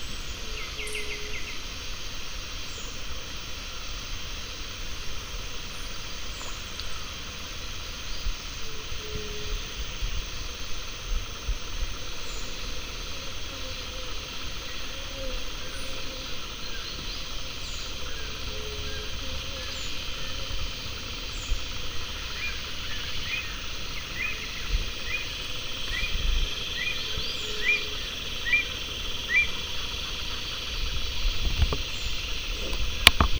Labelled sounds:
Black-and-white Hawk-Eagle (Spizaetus melanoleucus)
- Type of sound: song